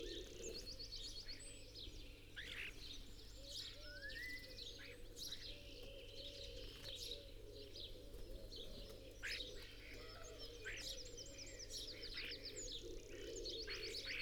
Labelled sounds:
Common Starling (Sturnus vulgaris)
- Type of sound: call
- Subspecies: vulgaris
- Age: adult
- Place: Ryedale District (near Helperthorpe), North Yorkshire, England, United Kingdom
- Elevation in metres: 80
- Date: 2020-05-30 06:13